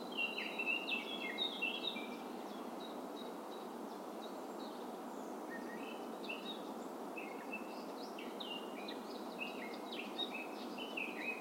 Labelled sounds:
Eurasian Blackcap (Sylvia atricapilla)
- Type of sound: song